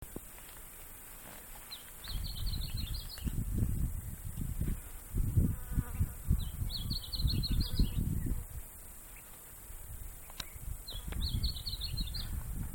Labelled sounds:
Blue Bunting (Cyanocompsa parellina)
- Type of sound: song
- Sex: male
- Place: Finca Barrabasito, aldea de San Jerónimo del Pinal, municipio de Santa Bárbara, departamento de Santa Bárbara, Honduras
- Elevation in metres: 300
- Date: 2017-05-29 09:30